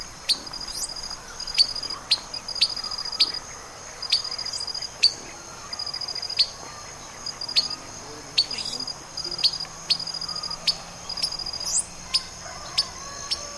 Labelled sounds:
Huallaga Tanager (Ramphocelus melanogaster)
- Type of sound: call
- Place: Waqanki Lodge, Peru
- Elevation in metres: 1000
- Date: 2014-05-18 13:00